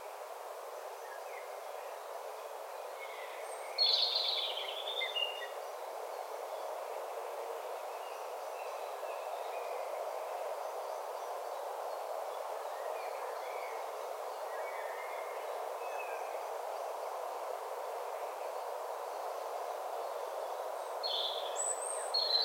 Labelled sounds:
European Robin (Erithacus rubecula)
- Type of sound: song